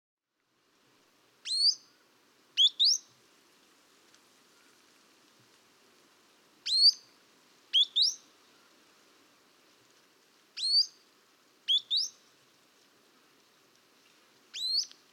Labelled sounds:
Ochre-cheeked Spinetail (Synallaxis scutata)
- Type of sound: song
- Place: Calilegua NP, Jujuy, Argentina
- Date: 2013-10-21 10:00